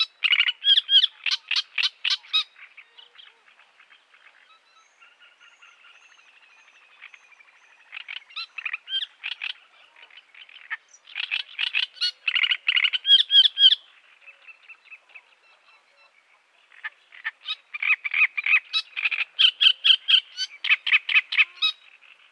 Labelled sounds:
Great Reed Warbler (Acrocephalus arundinaceus)
- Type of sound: song